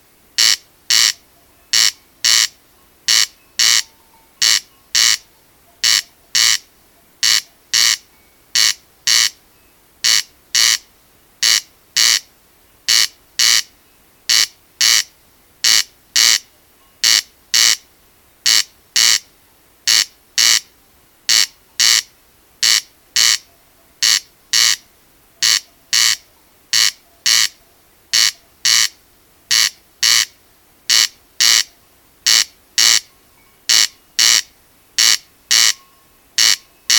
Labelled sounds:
Corn Crake (Crex crex)
- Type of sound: song